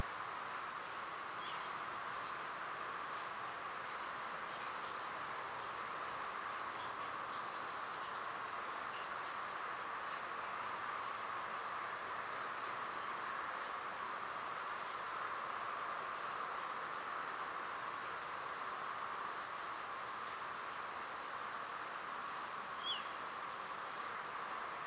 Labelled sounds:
Little Ringed Plover (Charadrius dubius)
- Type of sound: flight call
- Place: Maarn, Utrechtse Heuvelrug, Utrecht, Netherlands
- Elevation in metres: 10
- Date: 2018-06-28 01:00